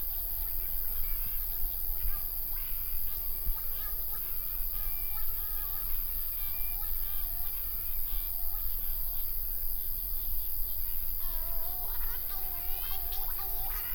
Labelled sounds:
Cory's Shearwater (Calonectris borealis)
- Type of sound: flight call